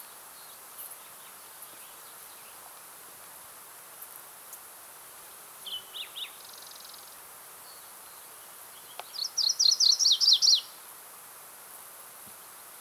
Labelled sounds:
MacGillivray's Warbler (Geothlypis tolmiei)
- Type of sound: song